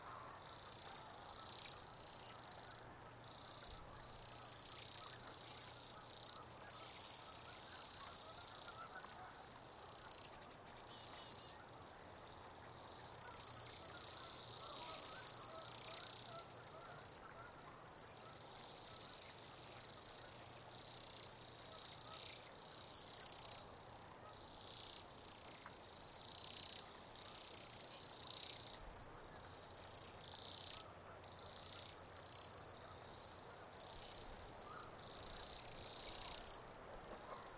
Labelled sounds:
Bohemian Waxwing (Bombycilla garrulus)
- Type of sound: song
- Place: Beaver Creek Conservation Area, Saskatchewan, Canada
- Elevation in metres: 500
- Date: 2016-03-27 13:41